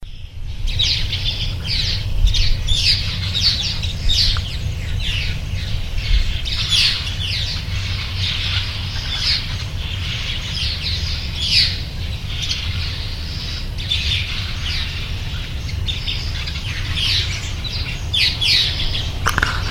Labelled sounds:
South African Cliff Swallow (Petrochelidon spilodera)
- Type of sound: call
- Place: 60 km north of Cradock, Eastern Cape., South Africa
- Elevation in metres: 1115
- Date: 2014-01-11 06:30
- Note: Hundreds of birds nesting under a bridge on a national road